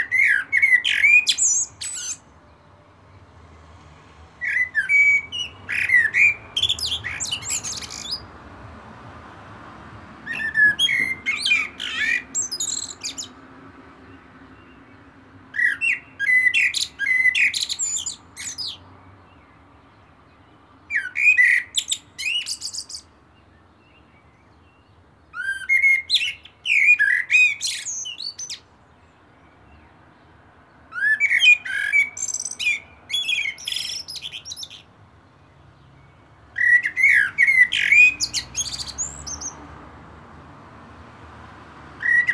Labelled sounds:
Common Blackbird (Turdus merula)
- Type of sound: song